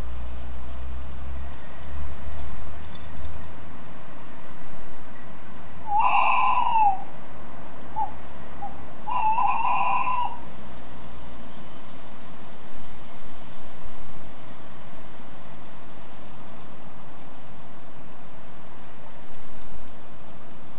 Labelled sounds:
Tawny Owl (Strix aluco)